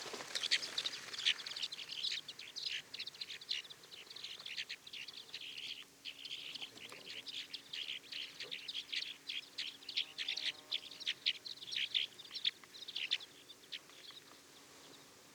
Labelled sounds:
Alpine Accentor (Prunella collaris)
- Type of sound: call, flight call
- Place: Arrondissement de Carpentras (near Bédoin), Vaucluse, Provence-Alpes-Côte d'Azur, France
- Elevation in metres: 1800
- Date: 2021-11-20 09:00